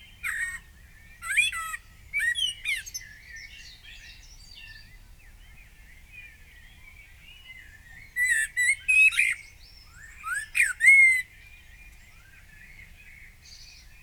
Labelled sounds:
Common Blackbird (Turdus merula)
- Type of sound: song